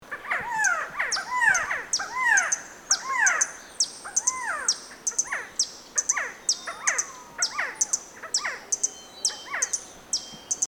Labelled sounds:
Resplendent Quetzal (Pharomachrus mocinno)
- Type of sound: song
- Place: Sendero Los Quetzales, Chiriqui Province, Panama
- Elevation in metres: 2200
- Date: 2009-03-23 10:40
- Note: calls from a fruiting tree where there were at least five individuals; not sure which sex was giving most these calls